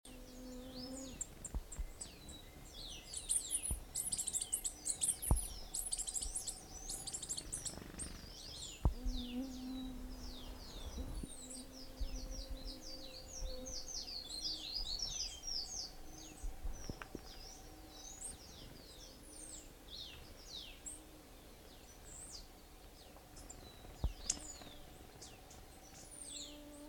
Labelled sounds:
Golden-fronted Whitestart (Myioborus ornatus)
- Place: La Cristalina, Colombia
- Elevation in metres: 3100
- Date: 2002-02-22